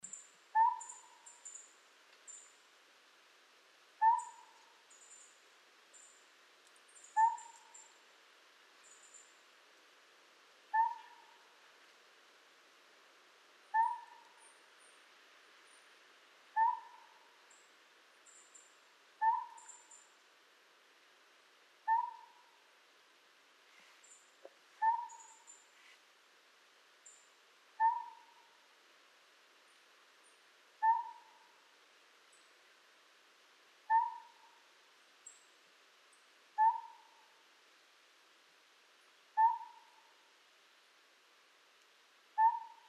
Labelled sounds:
Blue-throated Motmot (Aspatha gularis)
- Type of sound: call
- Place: Campamento El Triunfo, Chiapas, Mexico
- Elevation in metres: 1900
- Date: 2015-03-23 15:11